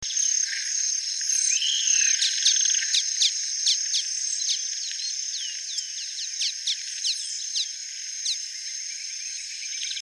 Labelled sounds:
Common Waxbill (Estrilda astrild)
- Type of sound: call, song
- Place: São José dos Campos, São Paulo, Brazil
- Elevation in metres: 550
- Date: 2011-12-29 09:00